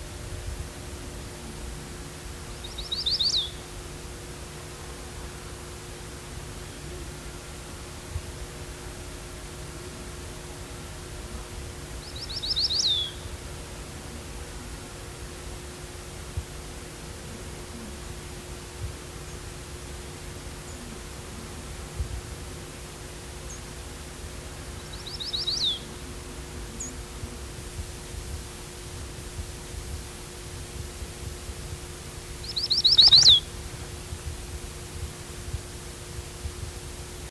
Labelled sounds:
Plumbeous Sierra Finch (Geospizopsis unicolor)
- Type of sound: call